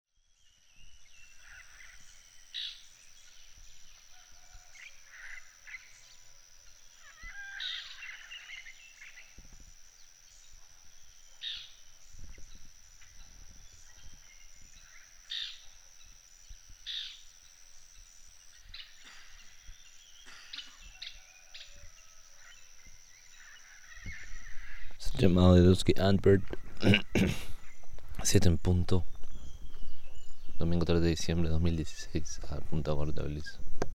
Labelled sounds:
Dusky Antbird (Cercomacroides tyrannina)
- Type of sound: call
- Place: Hopeville, Toledo District, Belize
- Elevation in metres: 10
- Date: 2016-12-04 07:00